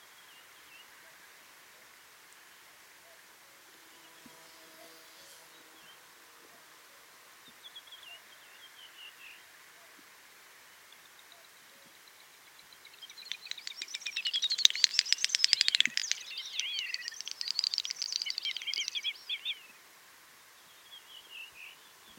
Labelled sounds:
Great Snipe (Gallinago media)
- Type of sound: song